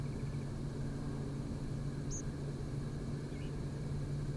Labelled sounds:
Indigo Bunting (Passerina cyanea)
- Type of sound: nocturnal flight call
- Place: Cavan-Monaghan (near Millbrook), Peterborough County, Ontario, Canada
- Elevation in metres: 240
- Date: 2021-09-10 23:30
- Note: Recorded at Millbrook Nocturnal Flight Call Station